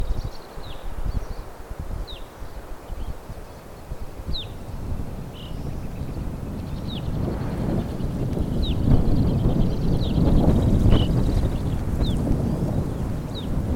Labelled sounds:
Evening Grosbeak (Hesperiphona vespertina)
- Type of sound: flight call
- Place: Farwell Road, stop 8, Cariboo, British Columbia, Canada
- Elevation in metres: 900
- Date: 2019-03-31 16:00
- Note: Recorded in a semi-open area with quaking aspen that were just starting to bud and Douglas-firs that were loaded with cones. Equipment: Sony PCM-M10 recorder and a Sennheiser ME67 microphone. Edits: trimmed and normalized to -3 dB. More background noise is audible than usual, apparently due to an equipment problem